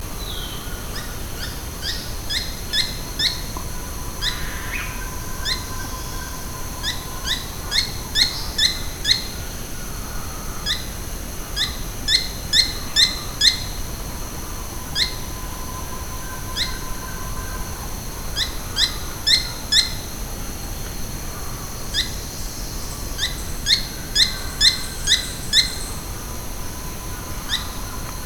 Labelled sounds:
Buff-throated Tody-Tyrant (Hemitriccus rufigularis)
- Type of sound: song
- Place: Wildsumaco, 5km NW Guagua Sumaco, Napo, Ecuador
- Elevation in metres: 1400
- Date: 2011-07-21 10:00